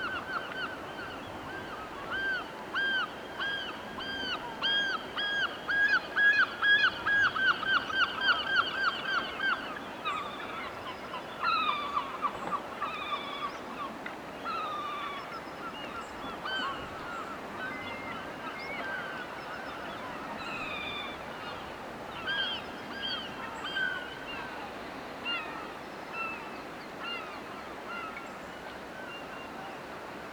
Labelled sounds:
European Herring Gull (Larus argentatus)
- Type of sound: nocturnal flight call